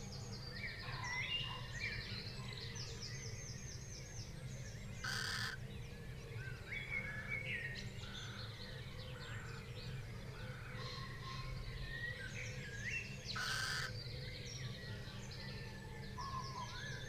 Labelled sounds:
Little Owl (Athene noctua)
- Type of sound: call